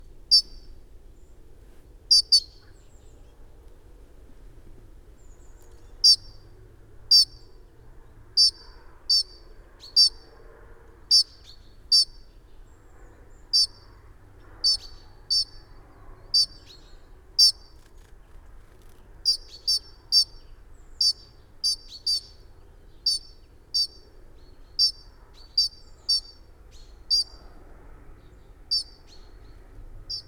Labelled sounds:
Dunnock (Prunella modularis)
- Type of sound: call
- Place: Ryedale District (near West Lutton), North Yorkshire, England, United Kingdom
- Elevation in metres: 90
- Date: 2014-01-11 09:01
- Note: Dunnock call ... not filtered ... parabolic ... traffic noise